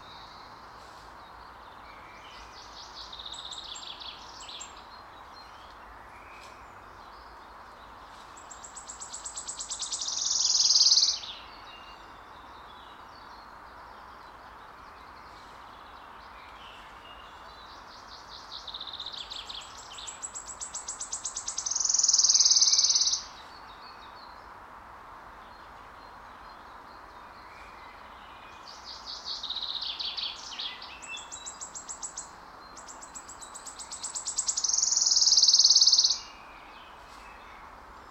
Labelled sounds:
Wood Warbler (Phylloscopus sibilatrix)
- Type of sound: song